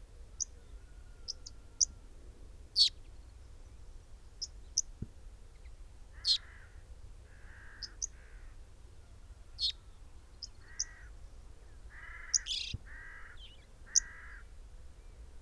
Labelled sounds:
Corn Bunting (Emberiza calandra)
- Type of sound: call